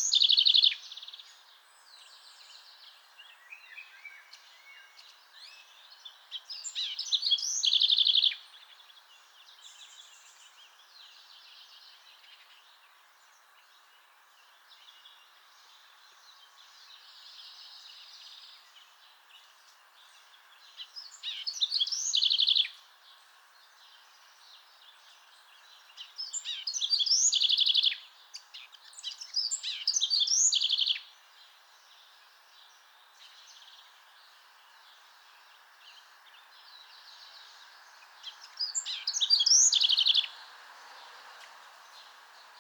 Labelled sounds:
House Wren (Troglodytes aedon)
- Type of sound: song